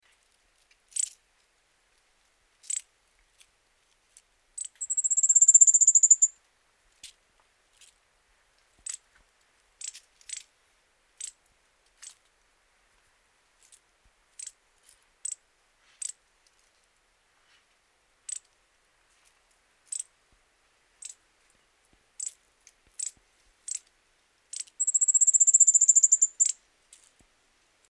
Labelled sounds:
Appert's Tetraka (Xanthomixis apperti)
- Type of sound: call, song
- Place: Zombitse NP, Toliara Prov., Madagascar
- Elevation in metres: 800
- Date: 2019-08-07